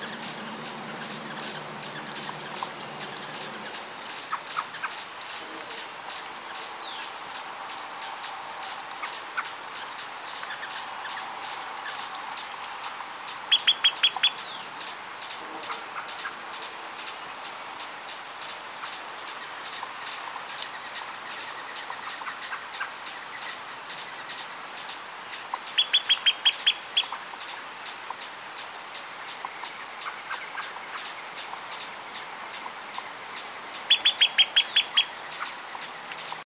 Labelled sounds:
Ochraceous Pewee (Contopus ochraceus)
- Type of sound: call